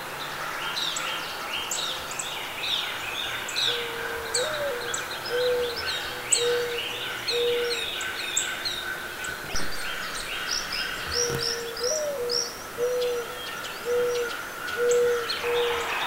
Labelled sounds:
Mourning Dove (Zenaida macroura)
- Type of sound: song